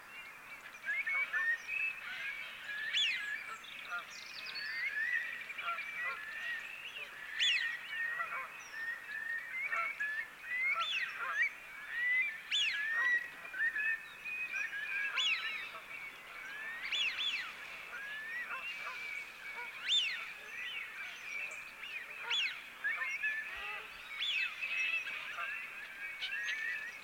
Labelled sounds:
Eurasian Curlew (Numenius arquata)
- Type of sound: call